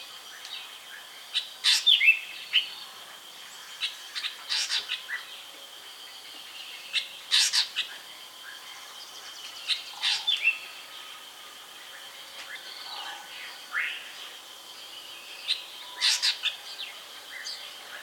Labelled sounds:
Fork-tailed Drongo (Dicrurus adsimilis)
- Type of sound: song
- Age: adult
- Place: Viwengi, Iringa Rural, Iringa Region, Tanzania
- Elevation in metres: 1700
- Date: 2018-12-21 06:30
- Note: Drop-rig in urban garden in Iringa. Thanks to James Bradley for solving this issue!